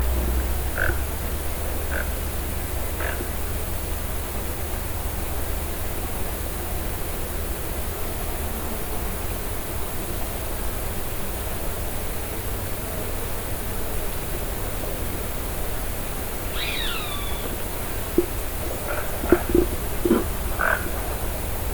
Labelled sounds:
Toco Toucan (Ramphastos toco)
- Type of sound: call
- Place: Brazil Panga Research Station, Minas Gerais, Brazil
- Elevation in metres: 700
- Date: 2011-05-17 12:00